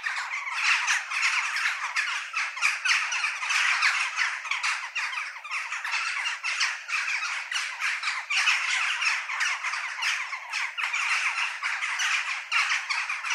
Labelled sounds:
Western Jackdaw (Coloeus monedula)
- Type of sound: call